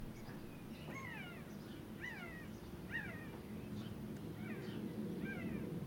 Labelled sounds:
Eurasian Jay (Garrulus glandarius)
- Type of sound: call, mimicry/imitation
- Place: Saint-Gènes-Champespe, Puy-de-Dôme, Auvergne-Rhône-Alpes, France
- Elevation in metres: 1000
- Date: 2019-04-21 08:00
- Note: imitation buteo buteo